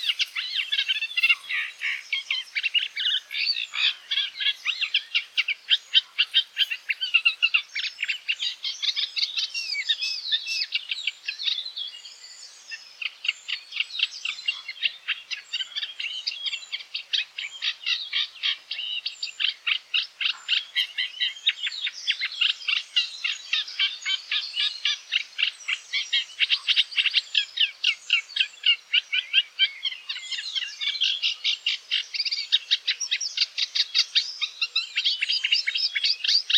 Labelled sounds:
Eurasian Reed Warbler (Acrocephalus scirpaceus)
- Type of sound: song